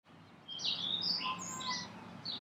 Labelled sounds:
Common Redstart (Phoenicurus phoenicurus)
- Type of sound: song
- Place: Losone, Locarno, Ticino, Switzerland
- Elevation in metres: 240
- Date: 2017-06-16 09:30